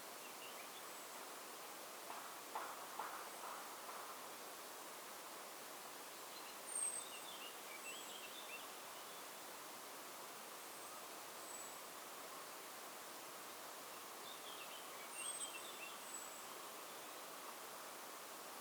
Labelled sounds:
European Robin (Erithacus rubecula)
- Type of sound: call